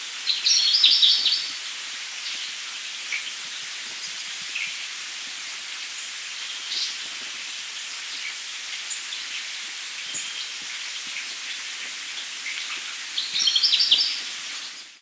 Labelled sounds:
Pink Robin (Petroica rodinogaster)
- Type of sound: call, song
- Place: Fern Glade Track, Wellington Park, Tasmania, Australia
- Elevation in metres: 480
- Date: 2017-08-18 12:30